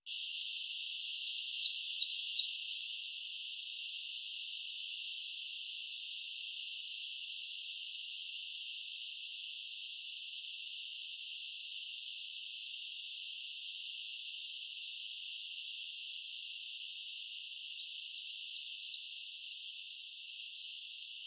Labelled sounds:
Hermit Warbler (Setophaga occidentalis)
- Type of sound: song
- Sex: male
- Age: adult
- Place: Coos Bay, Coos County, Oregon, United States
- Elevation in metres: 160
- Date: 2021-05-11 13:38
- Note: Recorded with Samsung S20 using RecForge II app. Edited with Raven Lite and Audacity software